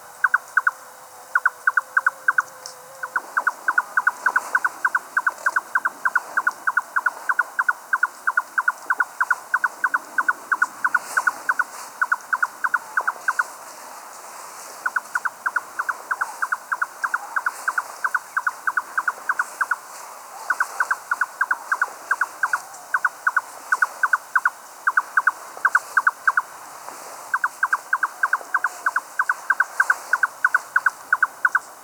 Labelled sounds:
Red-necked Nightjar (Caprimulgus ruficollis)
- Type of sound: song